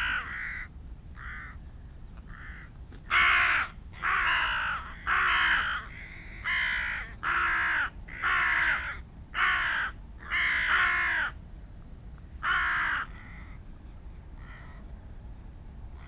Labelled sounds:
Rook (Corvus frugilegus)